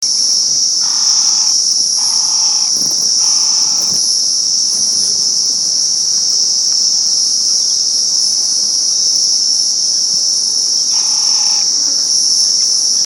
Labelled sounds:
Ring-necked Dove (Streptopelia capicola)
- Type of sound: alarm call
- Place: Benfontijn Gamereserve, Lejweleputswa, Free State, South Africa
- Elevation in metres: 1200
- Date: 2013-01-06